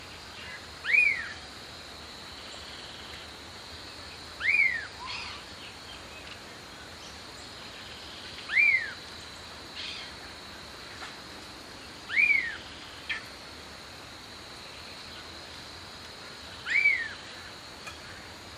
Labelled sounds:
Large Elaenia (Elaenia spectabilis)
- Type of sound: call
- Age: adult
- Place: Piscicultura - Goiânia, Goiânia, Goiás, Brazil
- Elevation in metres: 700
- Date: 2022-07-13 8:58